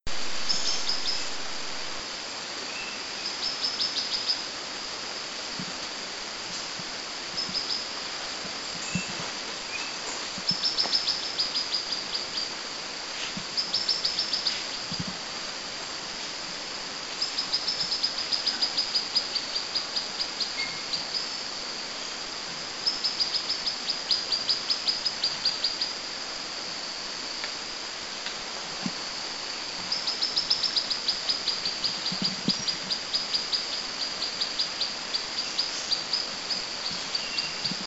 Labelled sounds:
Apo Sunbird (Aethopyga boltoni)
- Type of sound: call, song
- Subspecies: boltoni
- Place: Mount Kitanglad, Mindanao, Philippines
- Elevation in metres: 1800
- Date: 2010-02-15 11:00